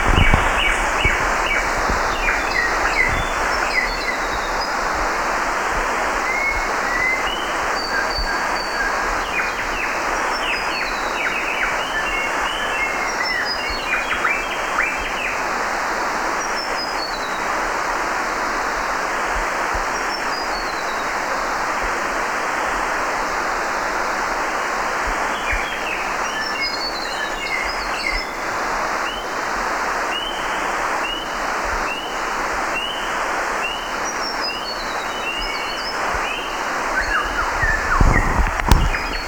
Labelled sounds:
Bare-throated Whistler (Pachycephala nudigula)
- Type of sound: Song
- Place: Flores, Ruteng, Indonesia
- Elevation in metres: 1350
- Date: 1997-08-13
- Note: Rushing river in background